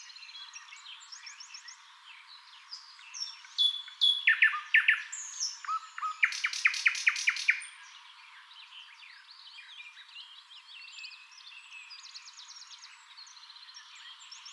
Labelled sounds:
Thrush Nightingale (Luscinia luscinia)
- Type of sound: song